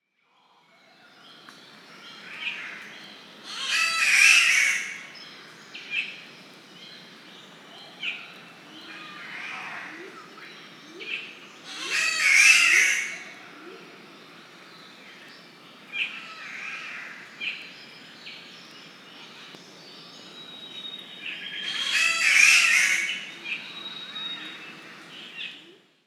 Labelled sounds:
Spotted Catbird (Ailuroedus maculosus)
- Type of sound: song
- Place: Mt Lewis, Queensland, Australia
- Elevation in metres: 550
- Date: 2017-01-19 16:00